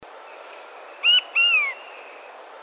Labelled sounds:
King Quail (Synoicus chinensis)
- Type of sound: call
- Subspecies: lineata
- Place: Toraut, Sulawesi, Indonesia
- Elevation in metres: 240
- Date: 2014-08-19 12:01
- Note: Single song note from hidden bird, though seen in flight earlier